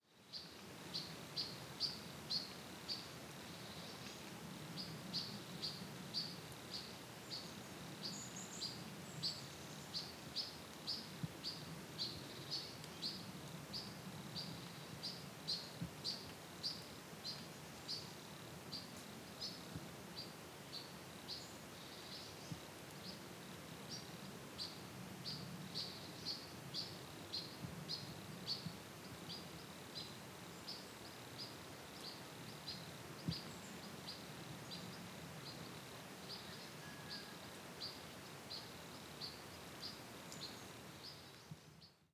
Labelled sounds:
European Pied Flycatcher (Ficedula hypoleuca)
- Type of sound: call
- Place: Naturpark Stromberg-Heuchelberg, Baden-Württemberg, Germany
- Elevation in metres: 380
- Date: 2018-08-26 16:30